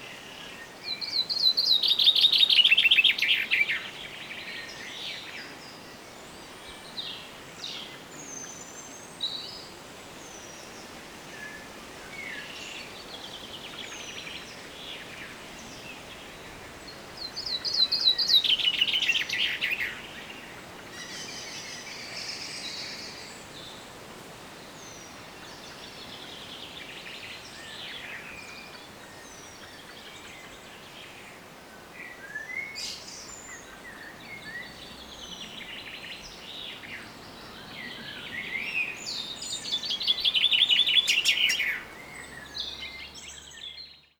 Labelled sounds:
Common Chaffinch (Fringilla coelebs)
- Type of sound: song